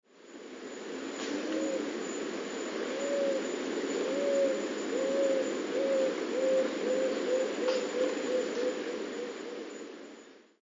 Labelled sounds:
Lilac-crowned Fruit Dove (Ptilinopus rarotongensis)
- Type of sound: song
- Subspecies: goodwini
- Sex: male
- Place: Coastal Rainforest, Lake Te Roto area, Atiu, Cook Islands, New Zealand
- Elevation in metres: 20
- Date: 2012-07-30 16:39
- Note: Bird singing in mid strata of Coastal Rainforest. Recording high-frequency filtered to clear out a host of crickets. Recording equipment: Telinga Pro 7 Stereo Dat Mic, Sound devices 702